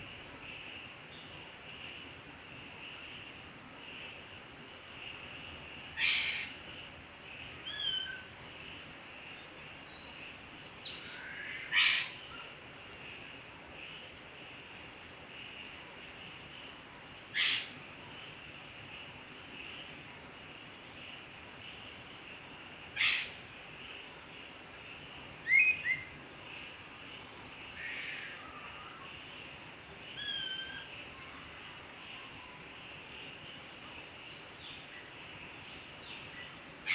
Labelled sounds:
White-bellied Drongo (Dicrurus caerulescens)